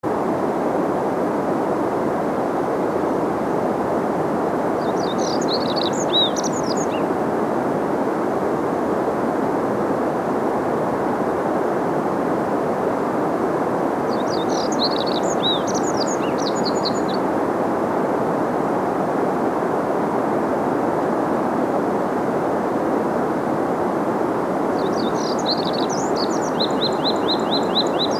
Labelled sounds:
Olive-backed Pipit (Anthus hodgsoni)
- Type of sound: song
- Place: Momskiy Natsional'nyy Ulus, Sakha Republic, Russian Federation
- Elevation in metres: 480
- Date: 2021-06-22 09:30